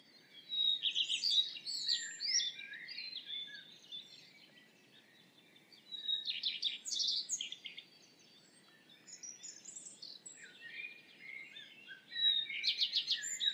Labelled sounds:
Common Redstart (Phoenicurus phoenicurus)
- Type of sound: song
- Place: Oder-Spree (near Spreenhagen), Brandenburg, Germany
- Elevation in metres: 40
- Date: 2021-04-25 05:13